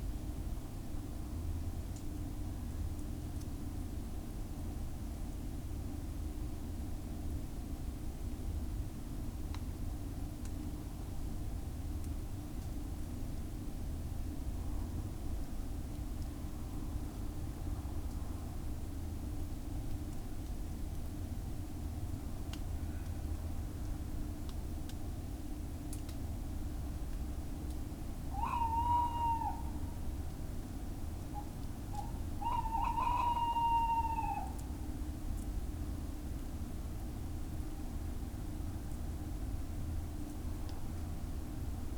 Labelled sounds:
Tawny Owl (Strix aluco)
- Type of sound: call